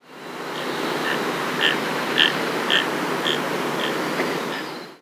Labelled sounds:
Gadwall (Mareca strepera)
- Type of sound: call, nocturnal flight call
- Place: Nävekvarn, Nyköping Municipality, Södermanlands län, Sweden
- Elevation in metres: 40
- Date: 2022-04-17 02:52